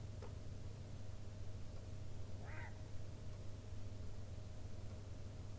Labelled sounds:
Grey Heron (Ardea cinerea)
- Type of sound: nocturnal flight call
- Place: Great Britain (near Skelmanthorpe), West Yorkshire, England, United Kingdom
- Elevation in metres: 160
- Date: 2021-02-28 00:49